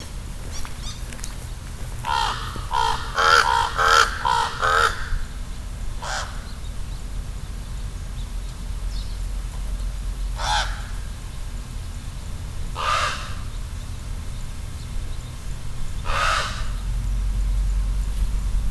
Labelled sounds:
Northern Raven (Corvus corax)
- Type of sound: begging call, call
- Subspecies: sinuatus
- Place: Finisterra, Pima County, Arizona, United States
- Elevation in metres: 950
- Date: 2023-08-10 07:45